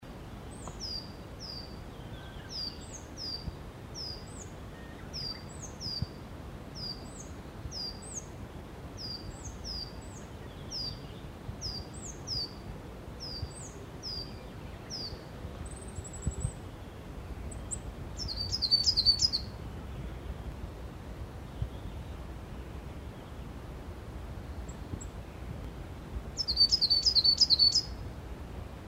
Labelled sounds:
Coal Tit (Periparus ater)
- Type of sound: alarm call, call, song
- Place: Yuzhno-Sakhalinsk, Gorod Yuzhno-Sakhalinsk, Sakhalin Oblast, Russian Federation
- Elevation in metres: 160
- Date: 2013-07-12 12:30